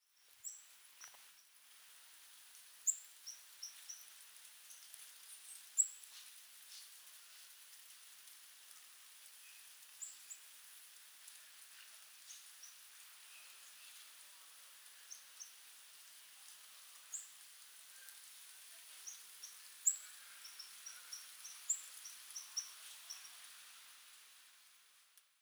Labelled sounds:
Mangrove Sunbird (Anthreptes gabonicus)
- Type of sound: call
- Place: Lagune SW Ouidah, Atlantique, Benin
- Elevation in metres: 10
- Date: 2018-12-01 09:00
- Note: Two or three birds in palm trees on edge of lagoon; one juvenile (most prominent in recording?) was seen begging for food with adults